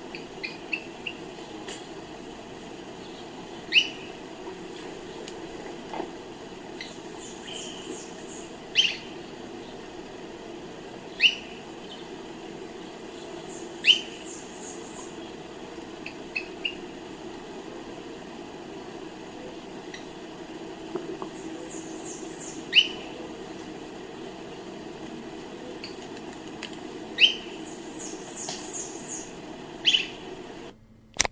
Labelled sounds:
Stripe-necked Tody-Tyrant (Hemitriccus striaticollis)
- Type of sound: call